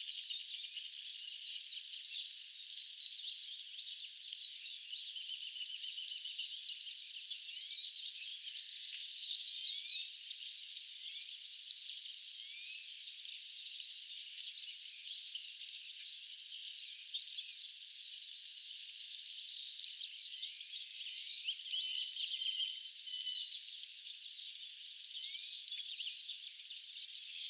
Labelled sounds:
Sparkling-tailed Woodstar (Tilmatura dupontii)
- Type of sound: subsong